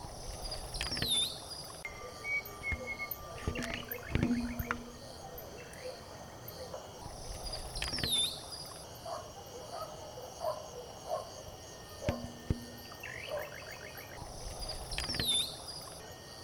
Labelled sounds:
Pavonine Cuckoo (Dromococcyx pavoninus)
- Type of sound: song
- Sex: male
- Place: Agronomia UFGO - Rio Meia Ponte/Córrego Samambaia., Brazil
- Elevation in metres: 800
- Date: 2019-09-17 07:00
- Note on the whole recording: Inicio da noite- ultimo canto - Ave vocalizando dentro de um emaranhado de espinheiro tipo veludeiro-bravo - A poucos metros do rio Meia Ponte - Ave vocalizando a três metros do gravador - Junto vocalizam também um numero relevante de bacurau-chintã e o bacurau-de-cauda-maculada